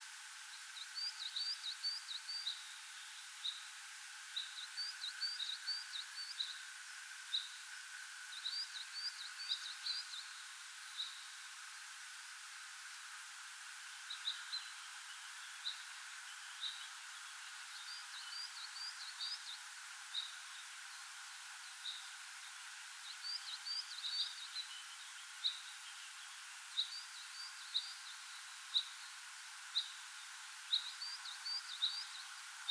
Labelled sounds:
Coal Tit (Periparus ater)
- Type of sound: song
- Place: Stadtwald Augsburg, WEST OF LANGES GERÄUMT, Germany
- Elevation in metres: 500
- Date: 2015-06-05 06:30